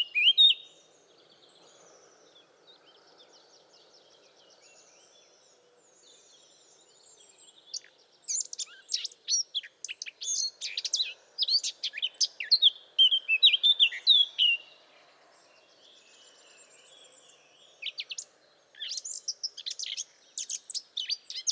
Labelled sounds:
Eurasian Blackcap (Sylvia atricapilla)
- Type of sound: song